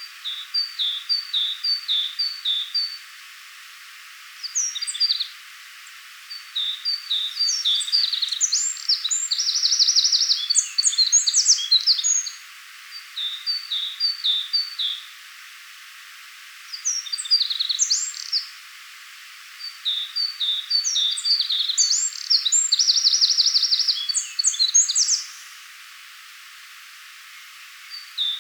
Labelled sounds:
Eurasian Wren (Troglodytes troglodytes)
- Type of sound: song